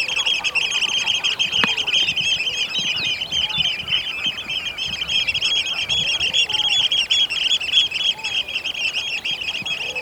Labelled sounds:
Eurasian Oystercatcher (Haematopus ostralegus)
- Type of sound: display song